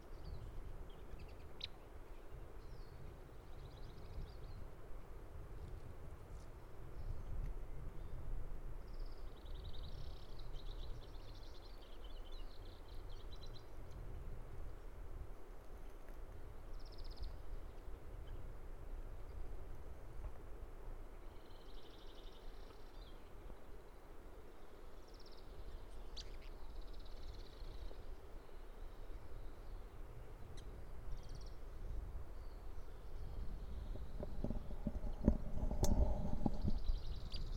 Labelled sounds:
Buff-winged Cinclodes (Cinclodes fuscus)